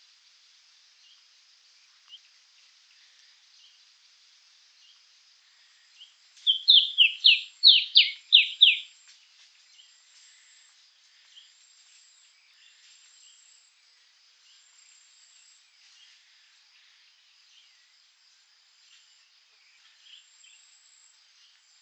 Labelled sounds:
Splendid Sunbird (Cinnyris coccinigastrus)
- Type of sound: song